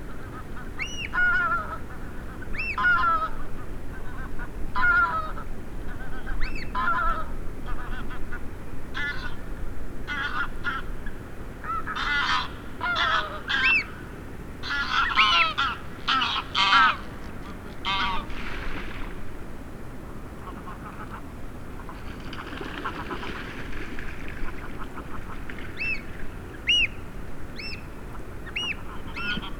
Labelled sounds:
Greylag Goose (Anser anser)